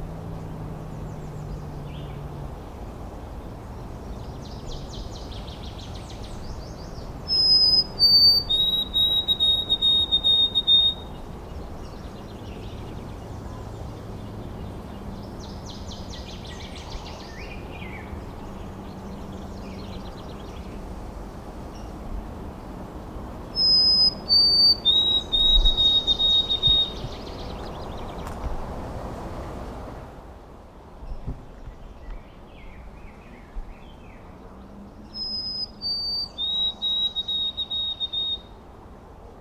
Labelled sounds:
White-throated Sparrow (Zonotrichia albicollis)
- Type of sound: song